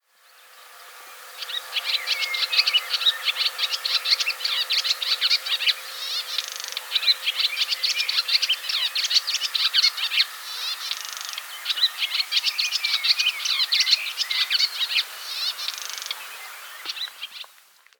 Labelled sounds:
Barn Swallow (Hirundo rustica)
- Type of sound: song
- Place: Martina Franca, Taranto, Puglia, Italy
- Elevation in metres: 320
- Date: 2016-05-18 06:30